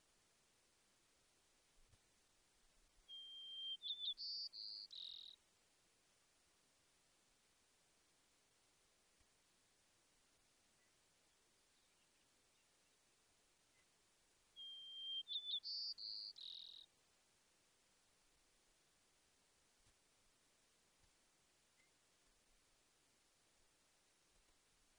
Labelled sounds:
White-crowned Sparrow (Zonotrichia leucophrys)
- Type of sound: song